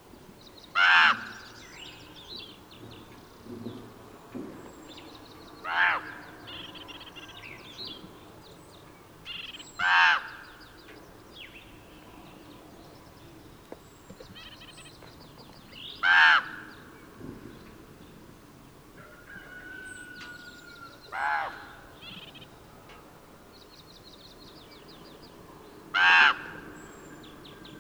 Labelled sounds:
Northern Raven (Corvus corax)
- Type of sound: call